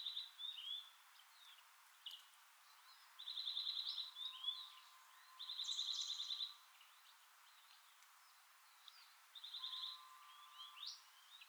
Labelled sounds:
Long-tailed Minivet (Pericrocotus ethologus)
- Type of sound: song